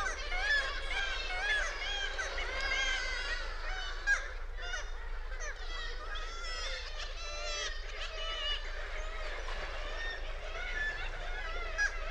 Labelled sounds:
Black-legged Kittiwake (Rissa tridactyla)
- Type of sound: call